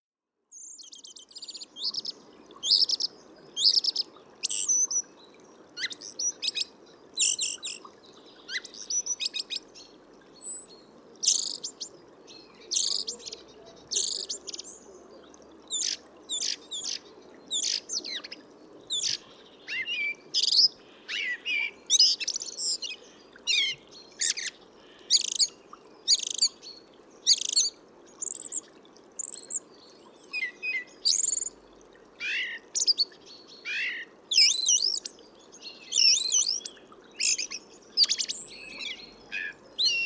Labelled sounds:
Common Blackbird (Turdus merula)
- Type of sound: dawn song, imitation, song, mimicry/imitation
- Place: Ripollès (near Queralbs), Girona, Catalunya, Spain
- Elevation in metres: 2100
- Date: 2020-02-22 7:47